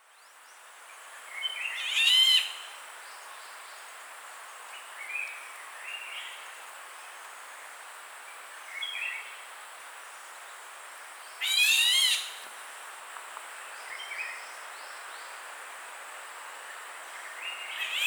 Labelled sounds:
Maroon Oriole (Oriolus traillii)
- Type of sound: call
- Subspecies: traillii
- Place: Nam Kat Yorla Pa (waterfall road), Oudomxay, Laos
- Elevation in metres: 900
- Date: 2023-04-02 09:30